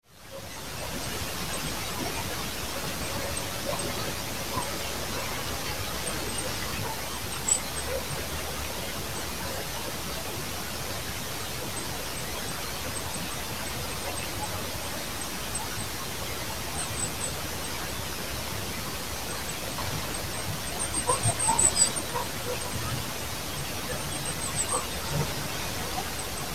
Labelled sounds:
Goldcrest (Regulus regulus)
- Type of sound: call
- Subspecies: regulus
- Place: Borovata gora, Strelcha, Pazardzhik Province, Bulgaria
- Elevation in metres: 480
- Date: 2015-10-14 15:33